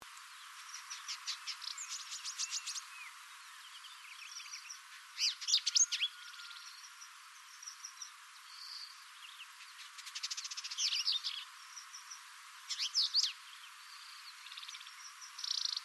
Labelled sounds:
Purple Indigobird (Vidua purpurascens)
- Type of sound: imitation, song
- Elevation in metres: 580
- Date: 2008-05-19 08:00
- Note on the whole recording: V. purpurascens song with mimicry of Lagonosticta rhodopareia (Jameson's Firefinch)